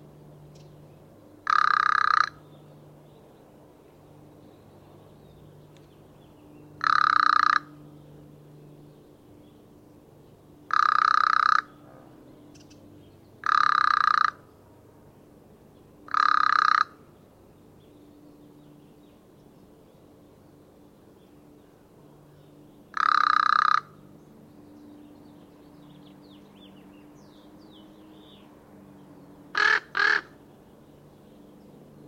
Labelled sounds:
Northern Raven (Corvus corax)
- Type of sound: call